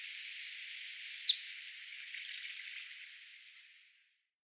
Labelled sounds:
Chestnut-bellied Seedeater (Sporophila castaneiventris)
- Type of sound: flight call
- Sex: male
- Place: Parroquia Timbara (Ciclo Ruta - Zamora Chinchipe), Ecuador
- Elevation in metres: 1000
- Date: 2014-12-29 17:00